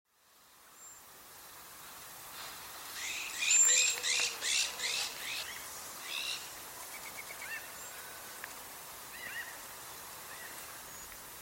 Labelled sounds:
Iberian Magpie (Cyanopica cooki)
- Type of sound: song
- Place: Praia Dona Ana (near Lagos), Faro, Portugal
- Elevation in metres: 0
- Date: 2022-08-22 07:33